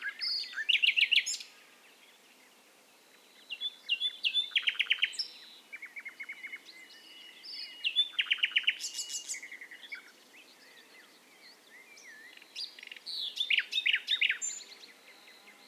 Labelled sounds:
Common Nightingale (Luscinia megarhynchos)
- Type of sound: song